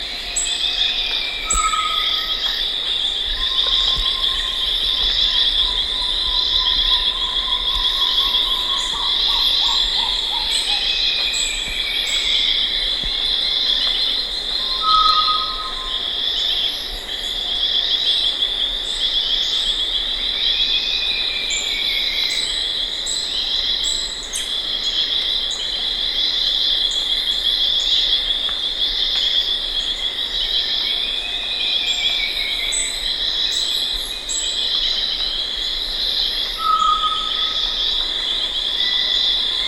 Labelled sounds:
Grey Tinamou (Tinamus tao)
- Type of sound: call
- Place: Palmichal area, Carabobo, Venezuela
- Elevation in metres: 600
- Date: 1995-06-04 06:15
- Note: ID certainty 100%. (Archiv. tape 18 side A track 42 seq. A)